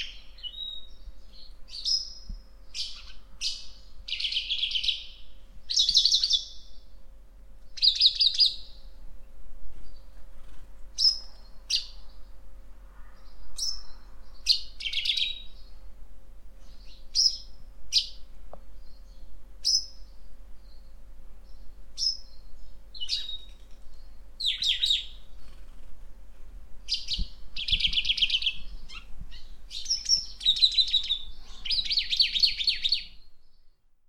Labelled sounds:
Cape Wagtail (Motacilla capensis)